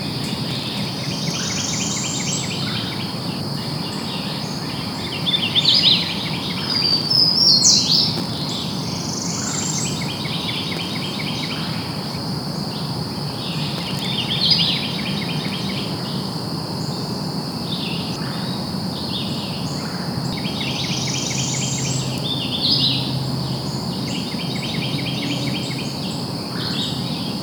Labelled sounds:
Swainson's Warbler (Limnothlypis swainsonii)
- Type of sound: song
- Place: BREC Frenchtown Road Conservation Area, East Baton Rouge Parish, Louisiana, United States
- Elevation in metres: 10
- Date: 2017-04-15 08:00